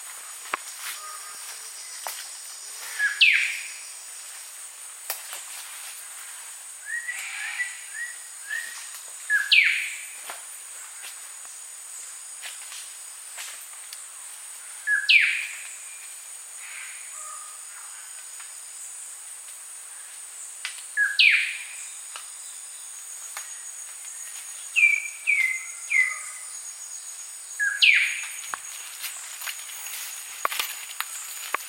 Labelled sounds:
Black-sided Robin (Poecilodryas hypoleuca)
- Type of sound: song
- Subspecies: hypoleuca
- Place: hunting camp at Elevala River, Kiunga, Western Province, Papua New Guinea
- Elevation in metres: 40
- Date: 2019-09-07 16:30
- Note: Natural calls from single individual